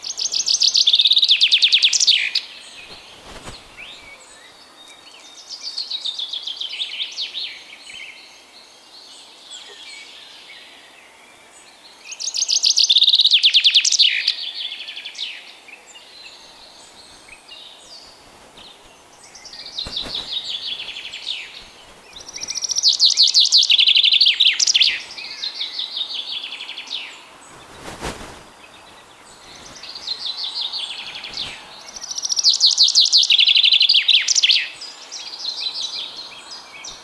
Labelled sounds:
Common Chaffinch (Fringilla coelebs)
- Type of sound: song